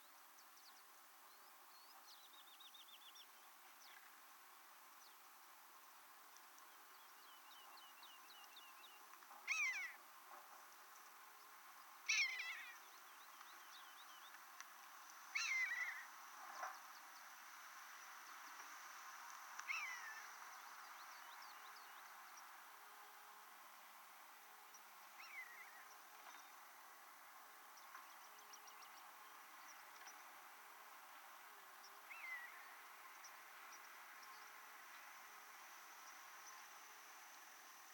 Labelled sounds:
Common Buzzard (Buteo buteo)
- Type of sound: call